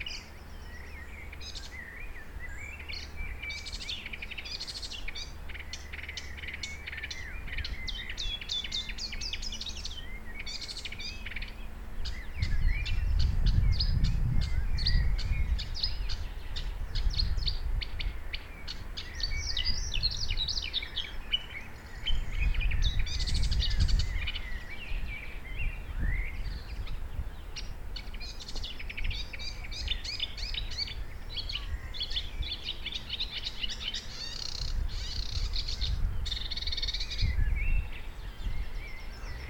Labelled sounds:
Marsh Warbler (Acrocephalus palustris)